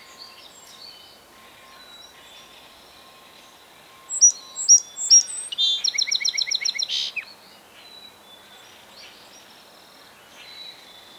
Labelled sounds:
Song Sparrow (Melospiza melodia)
- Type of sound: song